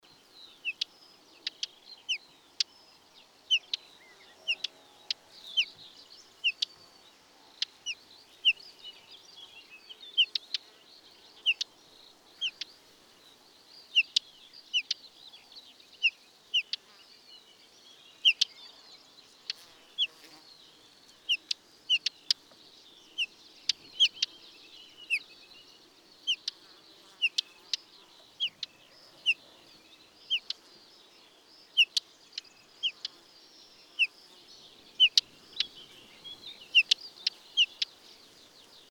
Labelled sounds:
Whinchat (Saxicola rubetra)
- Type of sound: call
- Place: Elsenborn, Bütgenbach, Liège, Belgium
- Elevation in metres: 600
- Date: 2021-06-26